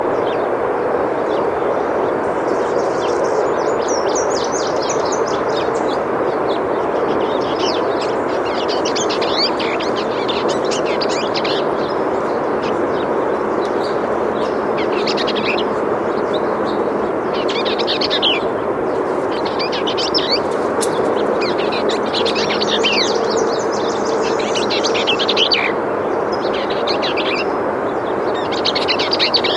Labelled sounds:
Bell's Vireo (Vireo bellii)
- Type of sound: song
- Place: Hahamongna Park, Pasadena, Los Angeles County, California, United States
- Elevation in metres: 320
- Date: 2014-07-24 07:52
- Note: Natural vocalizations in an area with extensive mule fat, non-native eucalyptus, cottonwoods, and other thick and mostly low vegetation. Recorded less than 1 km from a major highway, which is audible in the background. Equipment: Olympus LS-10 with a Telinga 22 inch paraboloid and a Sennheiser ME62 microphone. Modifications to the file: none. Also photographed extensively with a 400 mm lens and a Canon 70D DSLR. Uploaded primarily to document an endangered species in a location where the habitat is threatened with destruction